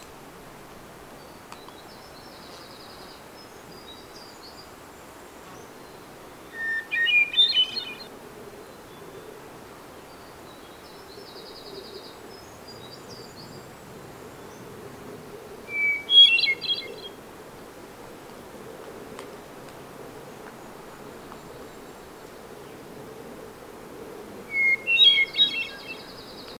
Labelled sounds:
Hermit Thrush (Catharus guttatus)
- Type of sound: song